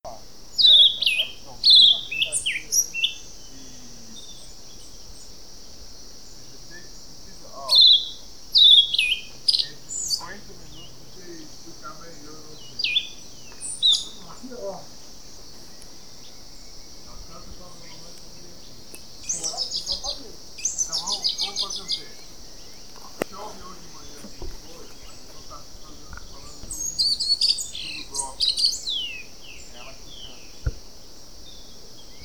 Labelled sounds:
Yellow-legged Thrush (Turdus flavipes)
- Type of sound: song
- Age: adult
- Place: Itatiaia National Park, Rio de Janeiro, Brazil
- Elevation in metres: 1700
- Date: 2021-09-25 9:17